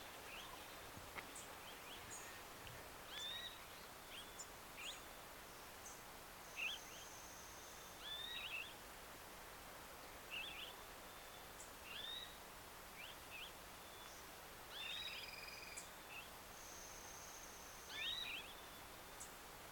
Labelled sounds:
Barred Parakeet (Bolborhynchus lineola)
- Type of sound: call
- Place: Reserva Natural Cerro El Ingles, Valle del Cauca, Colombia
- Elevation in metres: 2100
- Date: 2011-03-14 07:15